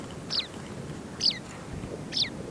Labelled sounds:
Tawny Pipit (Anthus campestris)
- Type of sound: call
- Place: Muntasar oasis, Oman
- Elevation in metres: 130
- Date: 2023-10-28 09:00